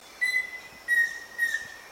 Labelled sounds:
Black-faced Antthrush (Formicarius analis)
- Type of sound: song
- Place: Estación Biológica UCA., Nicaragua
- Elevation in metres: 1200
- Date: 2016-10-06 07:00